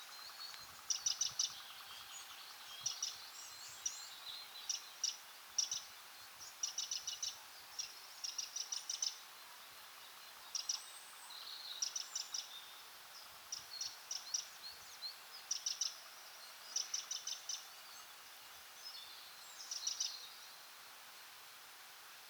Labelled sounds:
Eurasian Wren (Troglodytes troglodytes)
- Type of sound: call
- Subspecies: cypriotes
- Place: Cumalıkızık, Yıldırım, Bursa, Turkey
- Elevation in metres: 440
- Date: 2016-04-03 09:30
- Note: Recorded using Nokia Lumia 635 with Audio Recorder HiFi app; minor editing with Audacity: high-pass filter and volume amplification